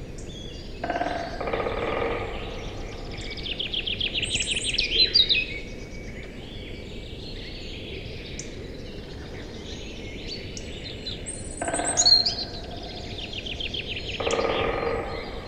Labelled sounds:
Great Spotted Woodpecker (Dendrocopos major)
- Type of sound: drumming